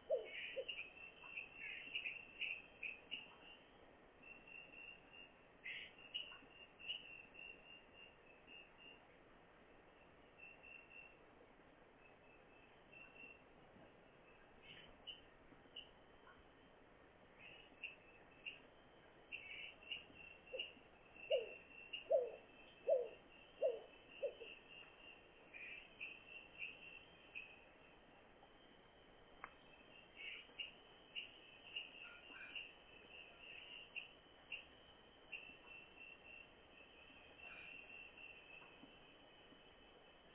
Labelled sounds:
Mottled Owl (Strix virgata)
- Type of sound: song